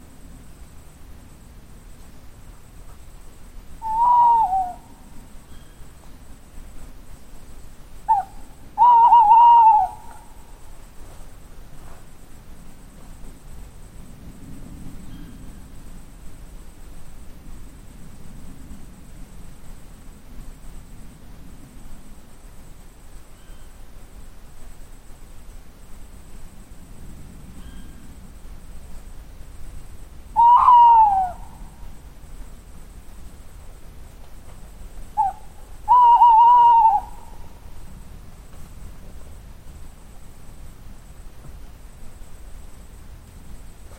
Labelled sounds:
Tawny Owl (Strix aluco)
- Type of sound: song
- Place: Drama, East Macedonia and Thrace, Makedonia Thraki, Greece
- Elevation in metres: 1500
- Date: 2016-08-03 21:00